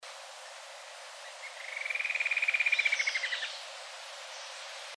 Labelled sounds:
Black-capped Antwren (Herpsilochmus atricapillus)
- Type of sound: song
- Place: APA do Catolé, Maceió, Alagoas, Brazil
- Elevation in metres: 50
- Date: 2009-09-25 07:30